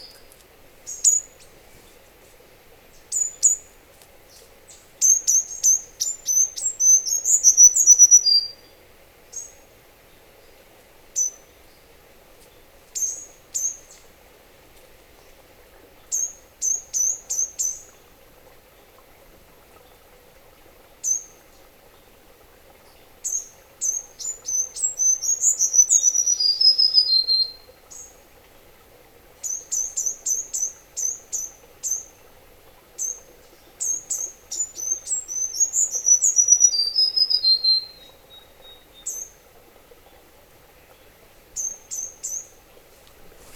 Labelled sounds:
White-rimmed Warbler (Myiothlypis leucoblephara)
- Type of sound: song
- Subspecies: leucoblephara
- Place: Alto da Posse, Teresópolis, Rio de Janeiro, Brazil
- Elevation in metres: 1300
- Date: 2021-04-23 10:00